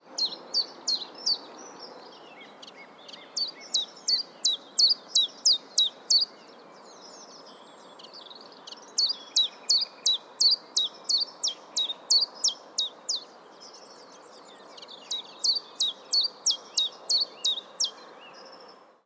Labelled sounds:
Common Chiffchaff (Phylloscopus collybita)
- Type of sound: song
- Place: Basildon District (near Billericay), Essex, England, United Kingdom
- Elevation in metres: 60
- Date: 2016-04-01 07:00
- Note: Two birds recorded within minutes of each other. Location is a small country park close to houses and roads. The main habitat is scrub with trees of various sizes